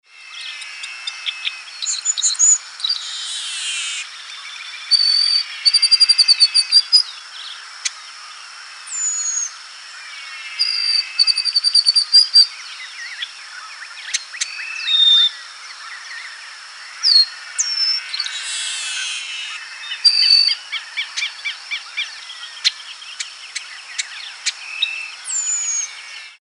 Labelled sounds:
Chestnut-capped Blackbird (Chrysomus ruficapillus)
- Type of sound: song
- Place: Chaco, Argentina
- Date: 2000-10-15
- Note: male From Bird Sounds of Southern South America by Lopez-Lanus (2008)